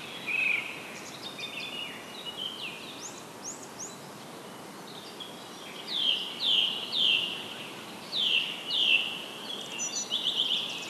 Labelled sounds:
Song Thrush (Turdus philomelos)
- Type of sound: song